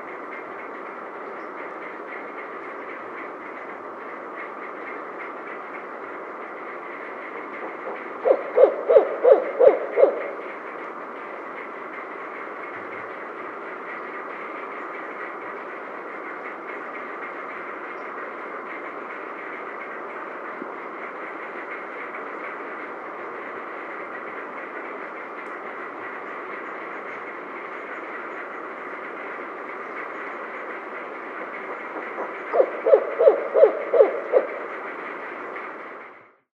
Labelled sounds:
Rufous-legged Owl (Strix rufipes)
- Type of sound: song